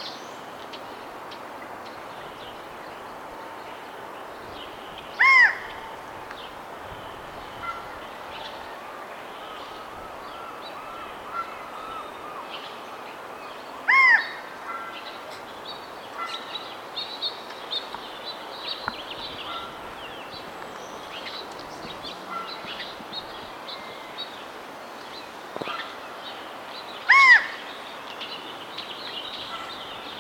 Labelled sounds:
California Quail (Callipepla californica)
- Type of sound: call